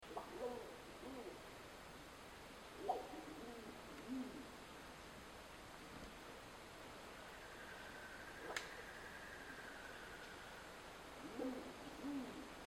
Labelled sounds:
Wompoo Fruit Dove (Ptilinopus magnificus)
- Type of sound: call
- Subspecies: magnificus
- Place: Upper Duroby, Tweed Shire Council, New South Wales, Australia
- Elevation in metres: 140
- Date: 2016-12-24 14:30
- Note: A bird calling from high up in a rainforest tree